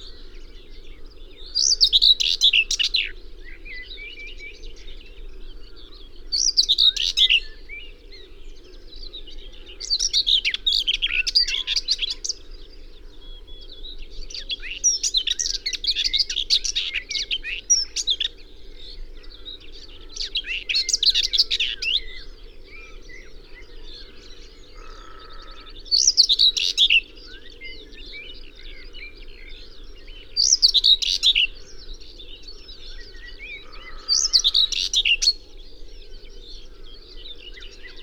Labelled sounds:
Common Whitethroat (Curruca communis)